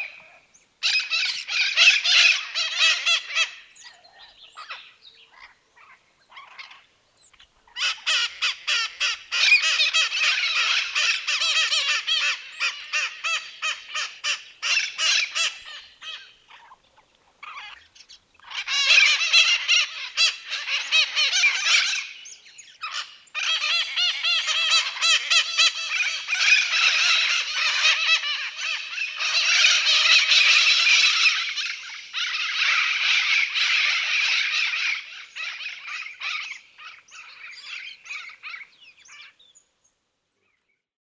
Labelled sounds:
Mitred Parakeet (Psittacara mitratus)
- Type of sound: call